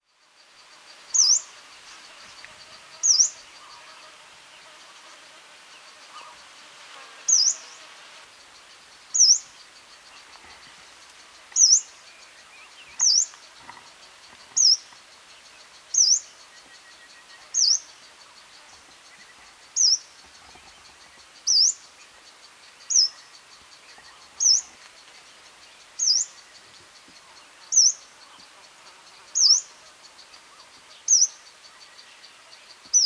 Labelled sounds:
Yellow-browed Warbler (Phylloscopus inornatus)
- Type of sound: call
- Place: Doi Pha Hom Pok National Park (Doi Lang East), Thailand
- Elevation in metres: 1800
- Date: 2020-12-18 12:22